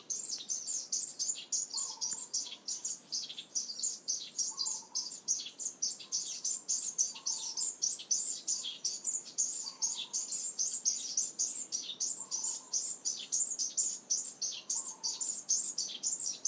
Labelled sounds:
Seychelles Sunbird (Cinnyris dussumieri)
- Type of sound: song
- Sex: male
- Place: Seychelles (near La Digue), La Digue, Seychelles
- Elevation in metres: 10
- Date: 2019-07-30 08:20